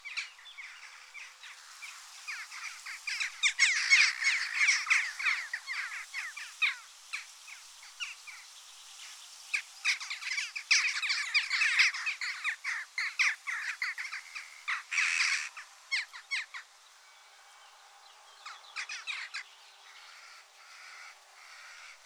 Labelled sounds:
Western Jackdaw (Coloeus monedula)
- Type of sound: alarm call, flight call
- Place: Fronsac, Haute-Garonne, Occitanie, France
- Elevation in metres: 500
- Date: 2020-06-23 12:01